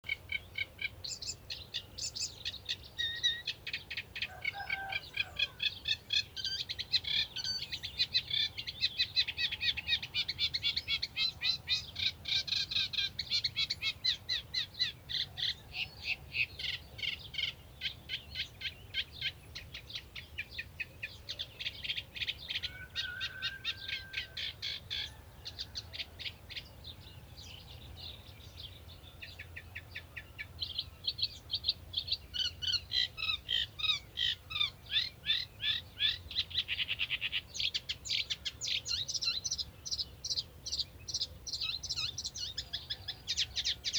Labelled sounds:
Eurasian Reed Warbler (Acrocephalus scirpaceus)
- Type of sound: song
- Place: Carreira, Leiria, Leiria, Portugal
- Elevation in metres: 0
- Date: 2018-05-05 07:30